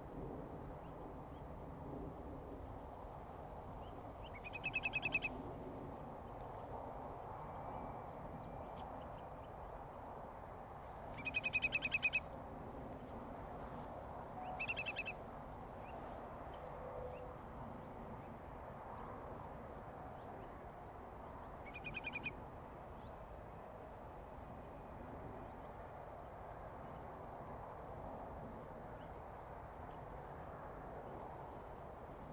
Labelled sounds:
Eurasian Whimbrel (Numenius phaeopus)
- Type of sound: flight call